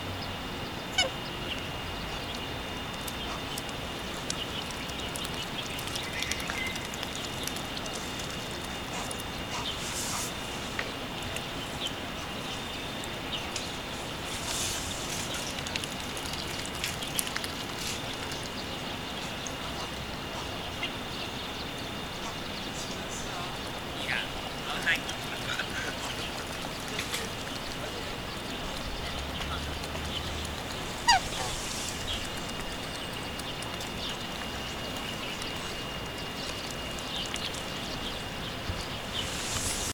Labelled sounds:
Black Swan (Cygnus atratus)
- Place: Drunken Moon Lake, National Taiwan University, Taipei City, Taiwan
- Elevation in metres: 15
- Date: 2011-03-25 09:56